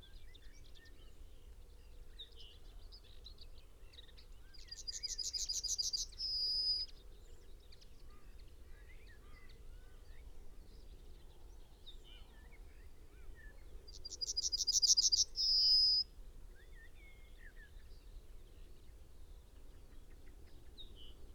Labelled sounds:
Yellowhammer (Emberiza citrinella)
- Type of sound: song